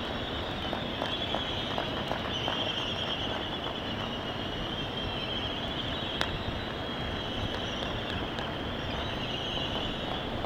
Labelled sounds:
Laysan Albatross (Phoebastria immutabilis)